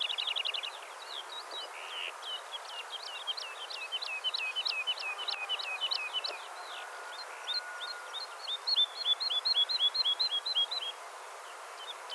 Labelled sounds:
Woodlark (Lullula arborea)
- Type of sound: song